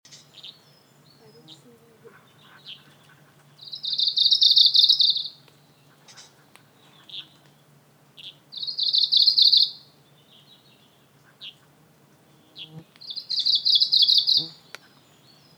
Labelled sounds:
Japanese Leaf Warbler (Phylloscopus xanthodryas)
- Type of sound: song
- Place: Mt Fuji, near Fifth Station, Yamanashi Prefecture, Japan
- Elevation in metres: 2300
- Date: 2013-06-28 08:50
- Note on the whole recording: Same individual as on XC150171, XC150169, XC150167